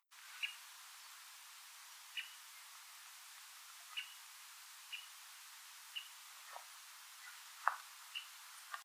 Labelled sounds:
American Three-toed Woodpecker (Picoides dorsalis)
- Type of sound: call
- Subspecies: dorsalis
- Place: Yellowstone National Park, Park County, Wyoming, United States
- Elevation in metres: 2000
- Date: 2015-09-06 17:00
- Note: Playback used to help determine ID of unfamiliar tapping. Bird flew closer and began calling, though only provided brief and/or obscured looks. High pass filter (1000Hz, 36dB rolloff), noise reduced (10 dB), amplified (20dB)